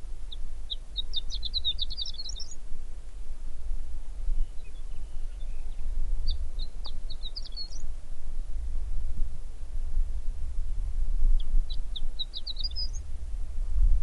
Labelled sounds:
Horned Lark (Eremophila alpestris)
- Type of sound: song